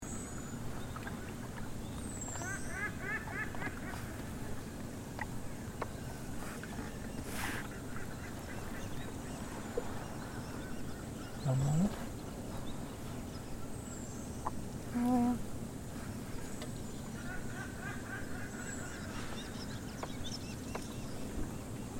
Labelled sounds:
Black-and-white-casqued Hornbill (Bycanistes subcylindricus)
- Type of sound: song
- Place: Mbam et Djerem National Park, Sanaga river, near to the WCS research station for Chimpanzee studies, Cameroon
- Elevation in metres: 700
- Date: 2019-03-04 16:00
- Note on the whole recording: Same pair as XC465338 but just one minute later